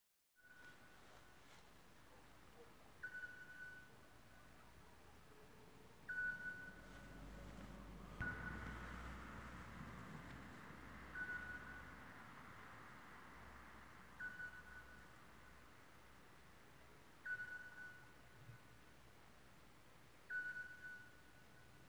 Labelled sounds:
Eurasian Scops Owl (Otus scops)
- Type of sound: call, song
- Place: Cassano allo Ionio, Province of Cosenza, Calabria, Italy
- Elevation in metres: 650
- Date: 2017-04-12 00:30